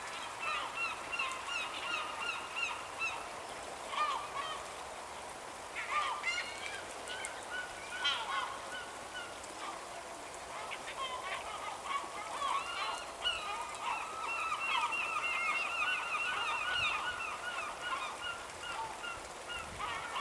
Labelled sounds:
European Herring Gull (Larus argentatus)
- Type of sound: call
- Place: Bernissart, Hainaut, Wallonie, Belgium
- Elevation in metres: 20
- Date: 2021-01-27 16:00
- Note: Gulls on a pond. Recorded: Birds calling while on the water Recording equipment: AudioMoth v1.1.0